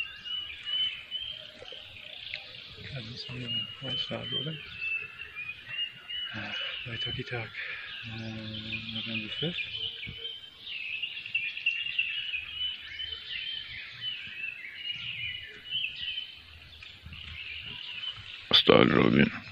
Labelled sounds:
White-starred Robin (Pogonocichla stellata)